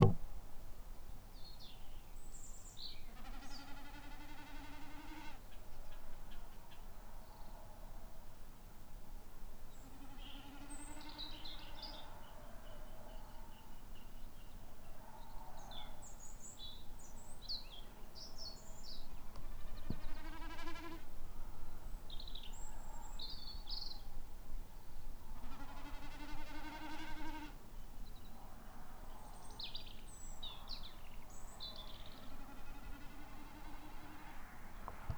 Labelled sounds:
Common Snipe (Gallinago gallinago)
- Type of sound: flight call, song
- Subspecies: gallinago
- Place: Escampadouro, Angra do Heroísmo, Azores, Portugal
- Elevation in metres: 500
- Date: 2023-03-03 04:08